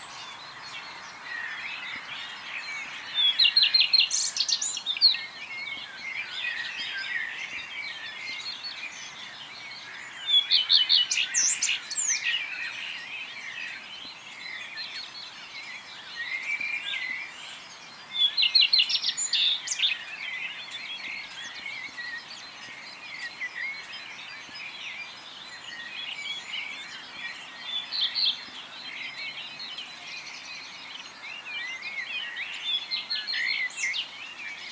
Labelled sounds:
Common Redstart (Phoenicurus phoenicurus)
- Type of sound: song